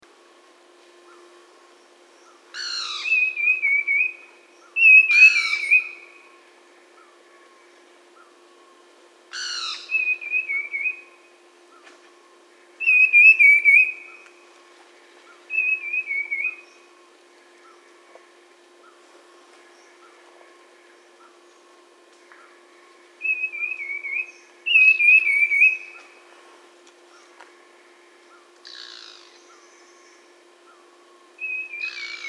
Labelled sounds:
Cachar Wedge-billed Babbler (Stachyris roberti)
- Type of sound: song
- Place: Mishmi Hills, nr Tawarigaon (1), Arunachal Pradesh, India
- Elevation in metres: 900
- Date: 2013-04-05 16:45
- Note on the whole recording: Response to playback of XC157926. These are vocalisations of the same pair as on XC157927 to XC157930